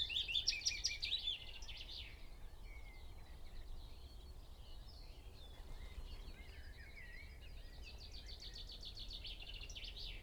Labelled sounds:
Willow Warbler (Phylloscopus trochilus)
- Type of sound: song